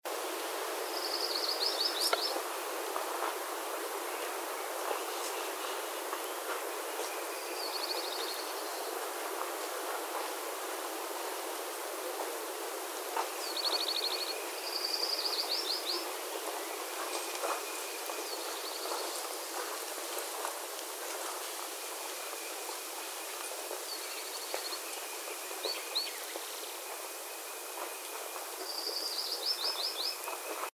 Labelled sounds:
Colima Warbler (Leiothlypis crissalis)
- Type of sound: song
- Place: Boot Springs, Chisos Mts, Brewster Co., TX, United States
- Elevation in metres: 2100
- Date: 2007-04-25 13:30
- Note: Natural song of fourth male with different song type (poorer quality)